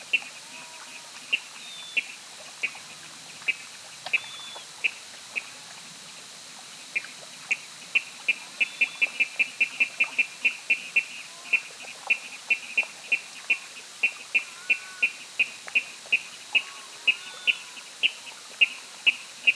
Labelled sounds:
Dunlin (Calidris alpina)